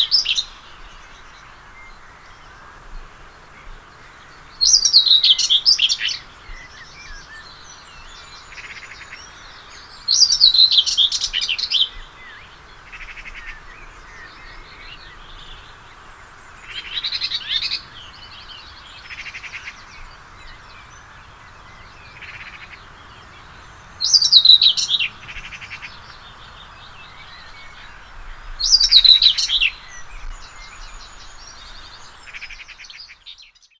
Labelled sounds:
Common Whitethroat (Curruca communis)
- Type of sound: song